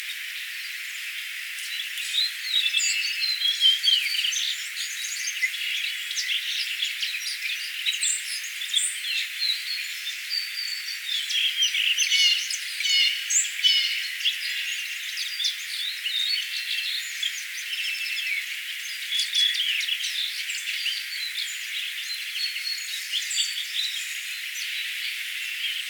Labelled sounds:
Red Fox Sparrow (Passerella iliaca)
- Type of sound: song
- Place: Hawk Rise Sanctuary (near Linden), Union County, New Jersey, United States
- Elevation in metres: 0
- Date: 2022-02-23 07:30